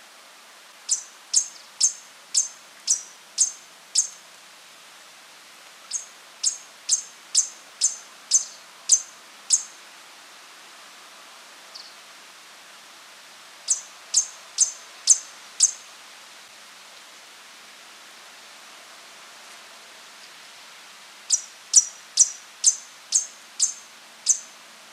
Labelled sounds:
Sparkling Violetear (Colibri coruscans)
- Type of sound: song